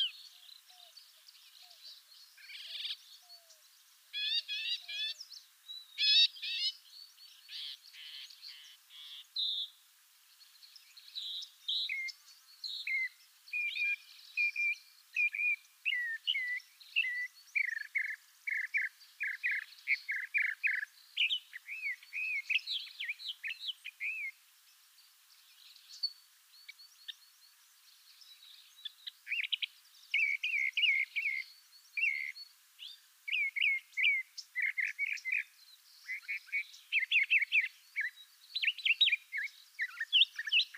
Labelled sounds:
Northern Mockingbird (Mimus polyglottos)
- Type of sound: song